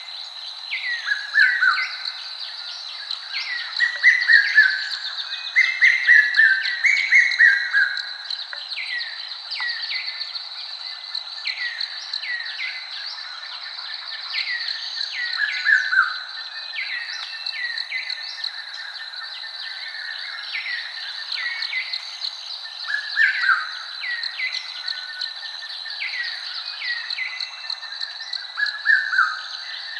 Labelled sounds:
Red-chested Cuckoo (Cuculus solitarius)
- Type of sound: song
- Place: Mainaro, Kibale National Park, Kamwenge, Western Region, Uganda
- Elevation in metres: 1200
- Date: 2013-03-14 08:00